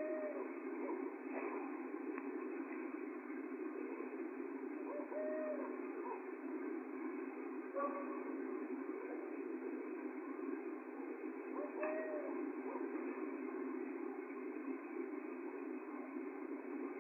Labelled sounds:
Eurasian Collared Dove (Streptopelia decaocto)
- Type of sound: song